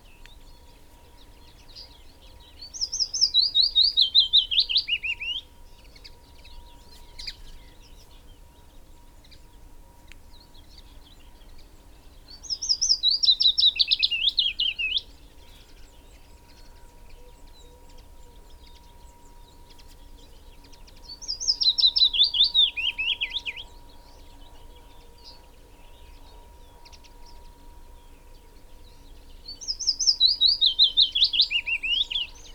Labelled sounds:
Willow Warbler (Phylloscopus trochilus)
- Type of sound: song